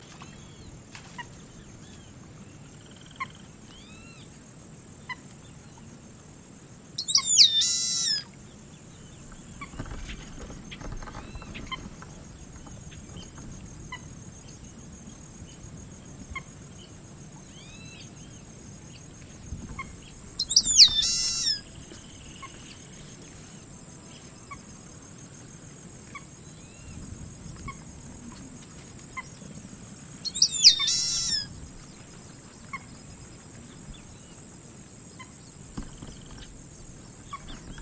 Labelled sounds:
Yellow-winged Blackbird (Agelasticus thilius)
- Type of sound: call, song
- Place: Campos Verdes, Laguna, Santa Catarina, Santa Catarina, Brazil
- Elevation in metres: 0
- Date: 2013-09-29 15:30